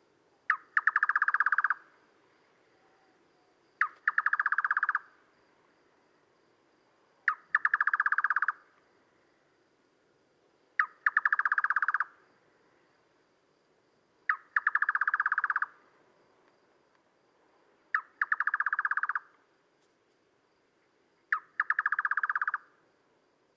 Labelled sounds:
Madagascar Nightjar (Caprimulgus madagascariensis)
- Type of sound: song